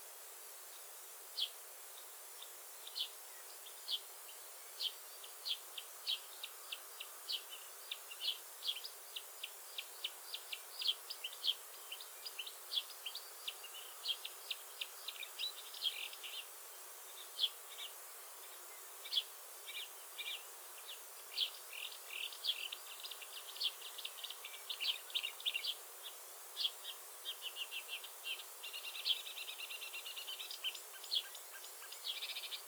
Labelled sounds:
Eurasian Tree Sparrow (Passer montanus)